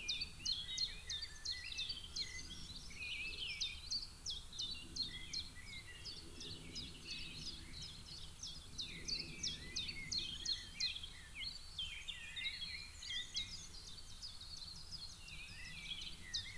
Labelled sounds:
Common Chiffchaff (Phylloscopus collybita)
- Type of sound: song